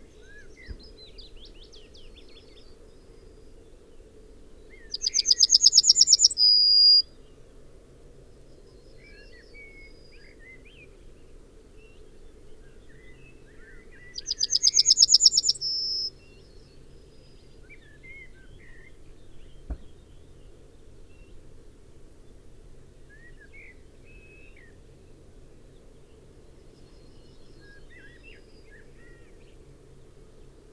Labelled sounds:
Yellowhammer (Emberiza citrinella)
- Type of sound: song